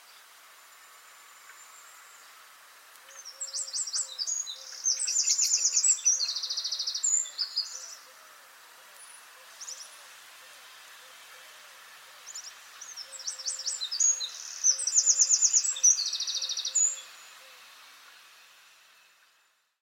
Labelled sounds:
Eurasian Wren (Troglodytes troglodytes)
- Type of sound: song